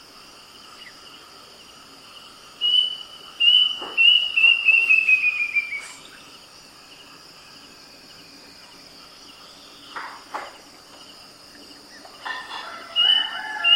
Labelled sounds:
Plaintive Cuckoo (Cacomantis merulinus)
- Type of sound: song